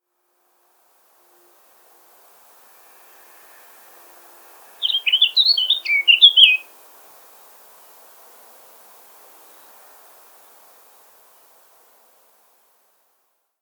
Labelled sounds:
Eurasian Blackcap (Sylvia atricapilla)
- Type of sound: flight call, nocturnal flight call
- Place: Arnhem, Arnhem, Gelderland, Netherlands
- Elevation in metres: 10
- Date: 2019-04-08 05:04
- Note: This was a flying bird at night